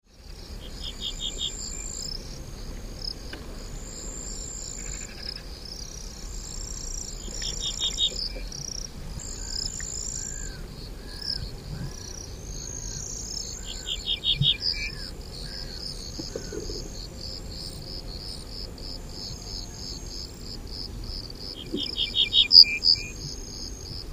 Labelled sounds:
Ortolan Bunting (Emberiza hortulana)
- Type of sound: song
- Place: Legnago, Provincia di Verona, Veneto, Italy
- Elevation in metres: 10
- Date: 2019-06-02 20:50